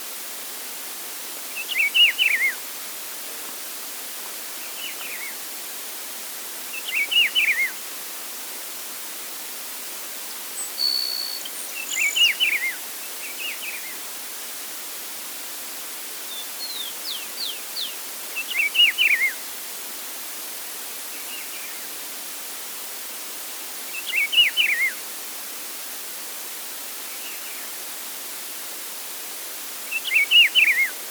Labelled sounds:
Rufous-browed Peppershrike (Cyclarhis gujanensis)
- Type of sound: song